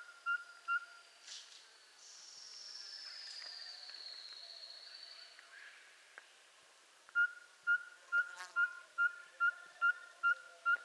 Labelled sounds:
Colima Pygmy Owl (Glaucidium palmarum)
- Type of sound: song